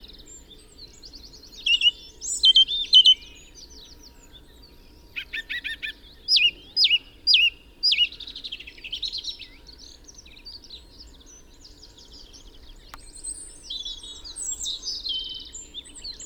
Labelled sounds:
Song Thrush (Turdus philomelos)
- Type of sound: song
- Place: Ryedale District (near West Lutton), North Yorkshire, England, United Kingdom
- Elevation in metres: 100
- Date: 2017-05-23 05:46